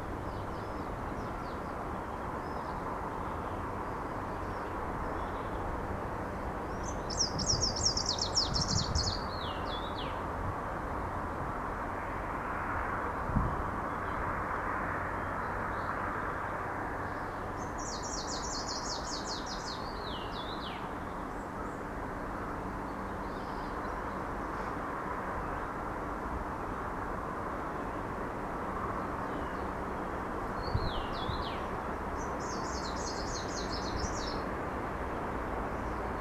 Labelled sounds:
Greenish Warbler (Phylloscopus trochiloides)
- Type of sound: song